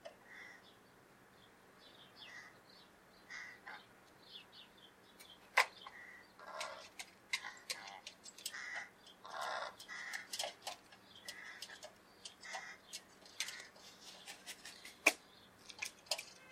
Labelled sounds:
Hooded Crow (Corvus cornix)